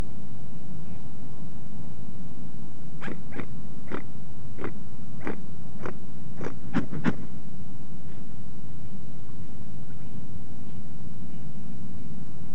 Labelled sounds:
Mute Swan (Cygnus olor)
- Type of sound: grunts
- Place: Tacumshane, Wexford, County Wexford, Ireland
- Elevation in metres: 0
- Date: 2022-03-18 23:30